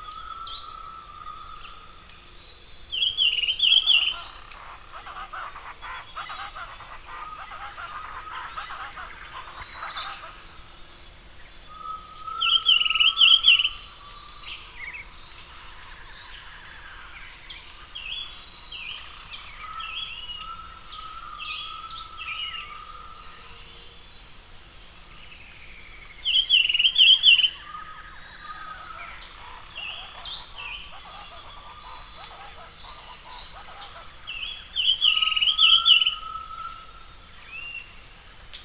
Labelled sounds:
Ashy-headed Greenlet (Hylophilus pectoralis)
- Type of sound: song